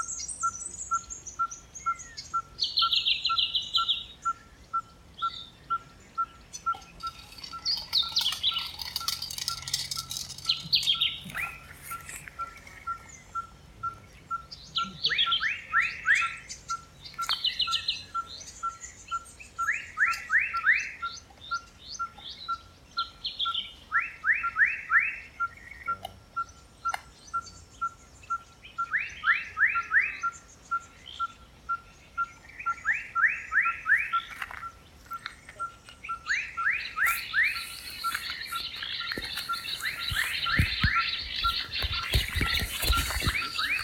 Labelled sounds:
Red-fronted Tinkerbird (Pogoniulus pusillus)
- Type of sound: call